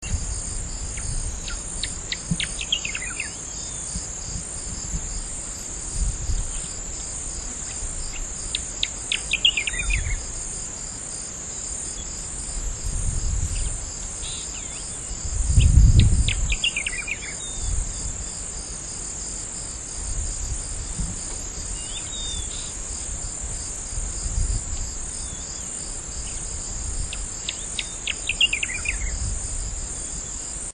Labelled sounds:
Moustached Grass Warbler (Melocichla mentalis)
- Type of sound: song
- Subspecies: amauroura
- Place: Nyando Valley, Kenya
- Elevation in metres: 1320
- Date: 2011-01-20 17:30